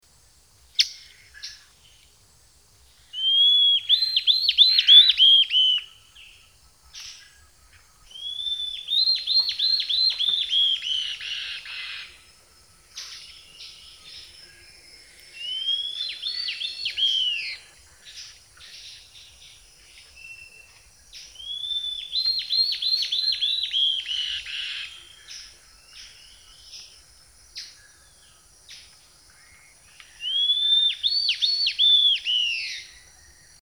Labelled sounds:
Hairy-crested Antbird (Rhegmatorhina melanosticta)
- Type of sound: call, song
- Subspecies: melanosticta
- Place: Yasuní Research Station, Parque Nacional Yasuní, Orellana, Ecuador
- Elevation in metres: 250
- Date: 2010-08-23 08:40
- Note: from a bird at a large antswarm